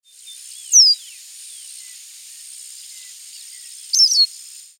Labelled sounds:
Tawny-bellied Seedeater (Sporophila hypoxantha)
- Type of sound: song
- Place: Reserva El Bagual, Formosa, Argentina